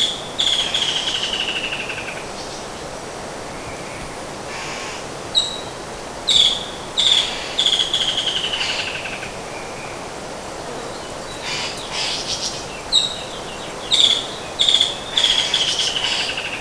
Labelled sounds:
Mangrove Kingfisher (Halcyon senegaloides)
- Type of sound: song